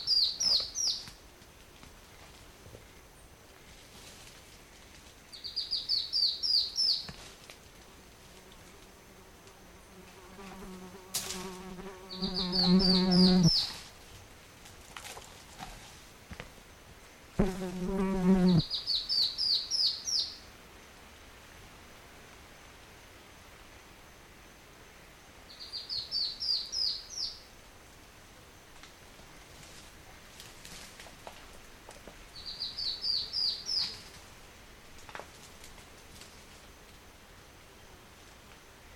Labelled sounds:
Black-throated Antbird (Myrmophylax atrothorax)